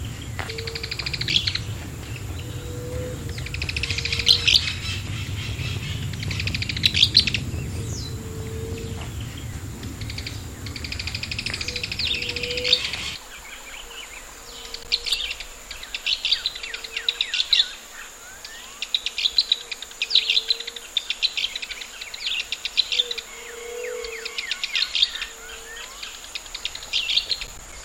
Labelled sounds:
Tawny-crowned Pygmy Tyrant (Euscarthmus meloryphus)
- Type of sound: call, song
- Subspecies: fulviceps
- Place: Quebrada Upaquihua (Tarapoto) San Martin, Peru
- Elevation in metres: 420
- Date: 2014-05-20 13:00